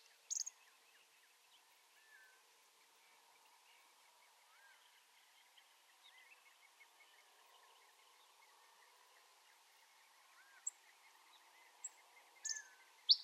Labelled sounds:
Botteri's Sparrow (Peucaea botterii)
- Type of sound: song